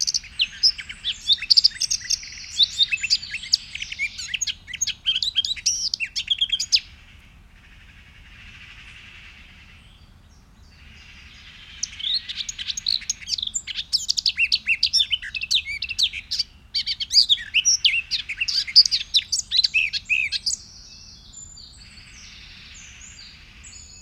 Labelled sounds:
Eurasian Blackcap (Sylvia atricapilla)
- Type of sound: song